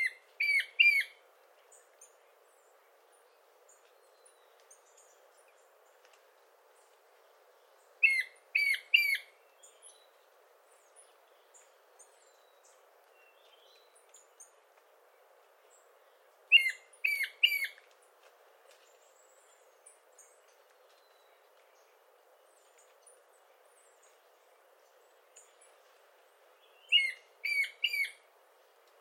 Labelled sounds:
Cundinamarca Antpitta (Grallaria kaestneri)
- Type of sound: song